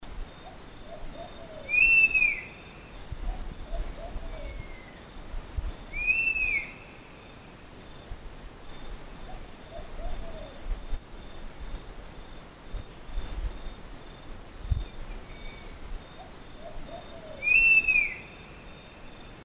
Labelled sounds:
Scaled Fruiteater (Ampelioides tschudii)
- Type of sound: call
- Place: Montezuma Peak Road, Pueblo Rico, Risaralda, W Andes - Tatama National Park, Colombia
- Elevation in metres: 1600
- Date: 2012-07-17 11:00